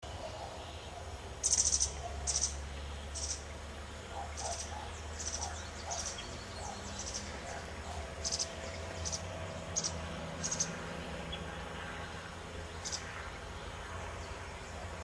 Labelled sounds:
Sharp-tailed Streamcreeper (Lochmias nematura)
- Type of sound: call
- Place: Minas, Uruguay
- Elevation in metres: 00
- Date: 2006-10-17 8:10